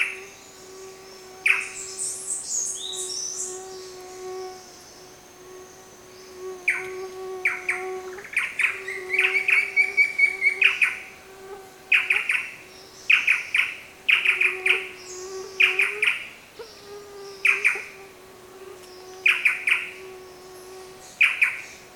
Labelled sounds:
Blue-backed Manakin (Chiroxiphia pareola)
- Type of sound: call